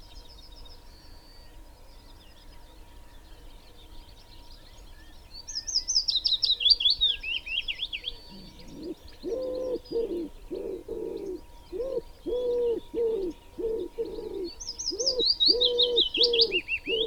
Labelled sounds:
Willow Warbler (Phylloscopus trochilus)
- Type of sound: song